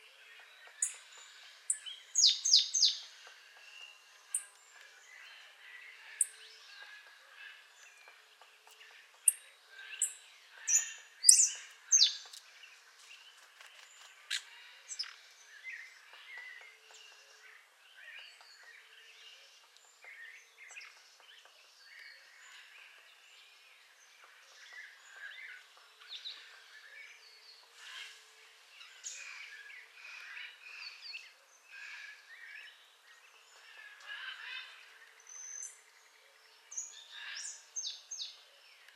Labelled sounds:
Rusty-crowned Ground Sparrow (Melozone kieneri)